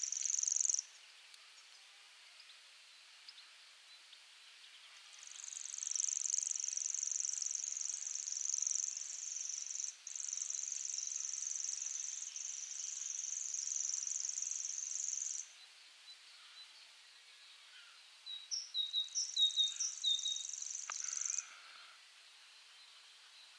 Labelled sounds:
Common Grasshopper Warbler (Locustella naevia)
- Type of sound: song